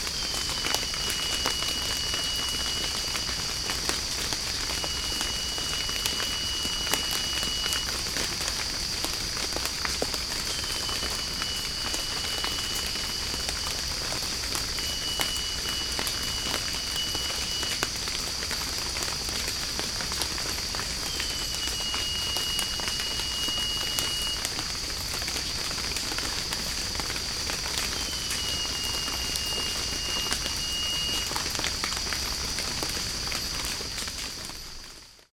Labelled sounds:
Papuan Scrub Robin (Drymodes beccarii)
- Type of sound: song